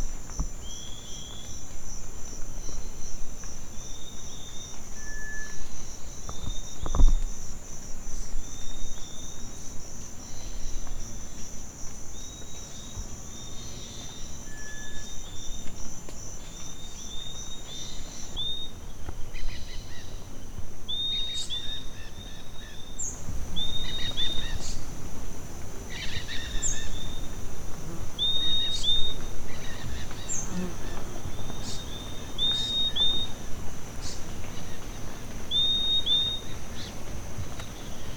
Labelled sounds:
Purple-throated Euphonia (Euphonia chlorotica)
- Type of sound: song